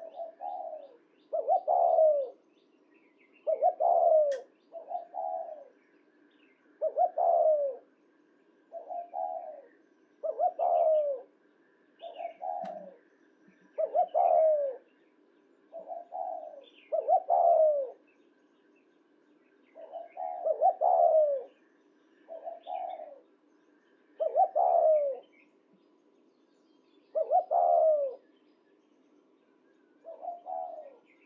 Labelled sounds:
Spotted Dove (Spilopelia chinensis)
- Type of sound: song